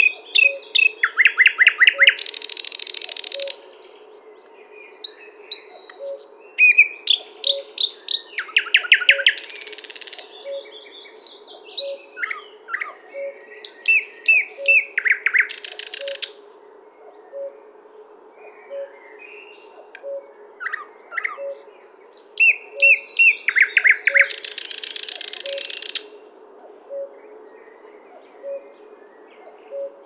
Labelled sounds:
Thrush Nightingale (Luscinia luscinia)
- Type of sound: song